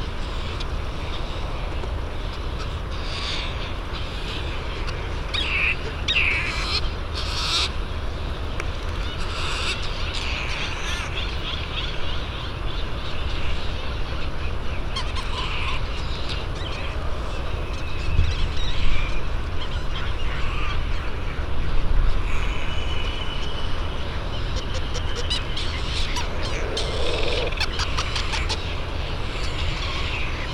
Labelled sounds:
Bonin Petrel (Pterodroma hypoleuca)